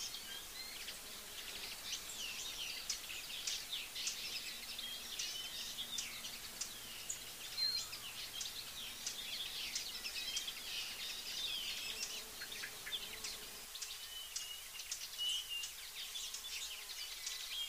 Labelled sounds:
Common Linnet (Linaria cannabina)